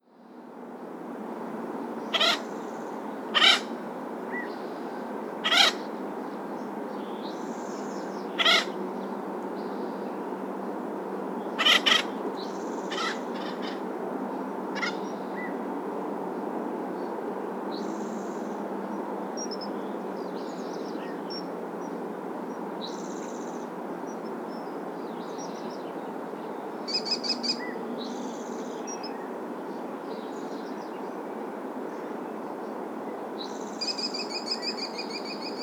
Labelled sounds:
Acorn Woodpecker (Melanerpes formicivorus)
- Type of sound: alarm call
- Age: adult
- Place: Atascadero, de Anza Trail, San Luis Obispo County, California, United States
- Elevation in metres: 260
- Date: 2020-06-01 18:44
- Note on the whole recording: The first half of this recording is of the Acorn Woodpecker, but the American Kestrel ( 0:26.5 )was still calling, so I kept recording. Riparian habitat in mostly dry river bed with Cottonwood, Walnut trees, willow thickets, adjacent to oak savannah. (Sennheiser ME62 omni mic, 24 inch Roché parabola, Marantz PMD 661)